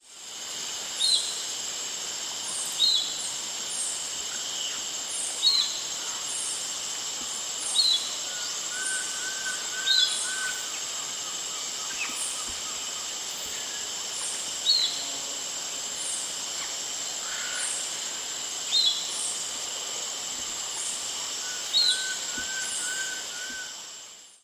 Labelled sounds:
Grey-crowned Flatbill (Tolmomyias poliocephalus)
- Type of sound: call
- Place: 'piste Armontabo', piste de Saut Maripa, Saint-Georges, French Guiana
- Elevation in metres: 90
- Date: 2019-01-27 09:00